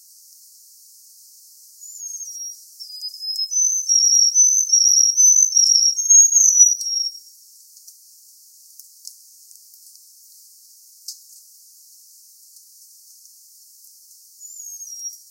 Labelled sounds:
Rufous-browed Flycatcher (Anthipes solitaris)
- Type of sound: song